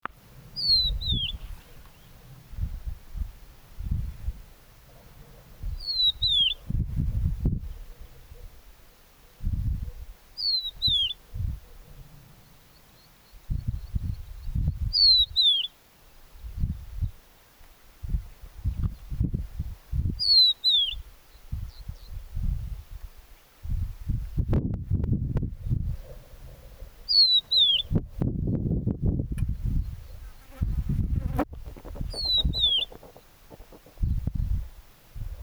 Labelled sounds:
Rufous-naped Lark (Mirafra africana)
- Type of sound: song
- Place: Grassland near Kloofeind, Bloemfontein, Free State, South Africa
- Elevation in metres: 1400
- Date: 2019-01-05 06:30